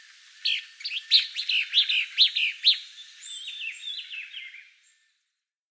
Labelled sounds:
Pacific Elaenia (Myiopagis subplacens)
- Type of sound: call
- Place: Jorupe reserve, east of Macará, Loja, Ecuador
- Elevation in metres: 700
- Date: 2015-01-20 09:30
- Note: same pair as